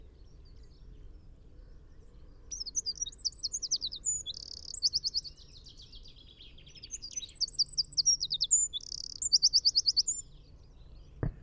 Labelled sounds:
Eurasian Wren (Troglodytes troglodytes)
- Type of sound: song
- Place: Ryedale District (near West Lutton), North Yorkshire, England, United Kingdom
- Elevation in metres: 100
- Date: 2017-03-07 07:26